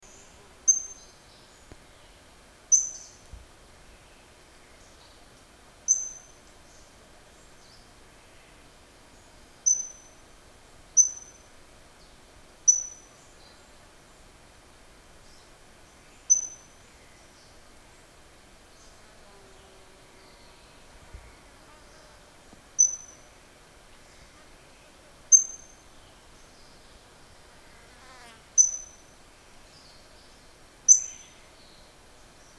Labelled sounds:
Pale-legged Leaf Warbler (Phylloscopus tenellipes)
- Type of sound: call
- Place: Prey Srorng Community Forest, Oddar Meanchey Province, Cambodia
- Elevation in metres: 60
- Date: 2010-11-17 10:00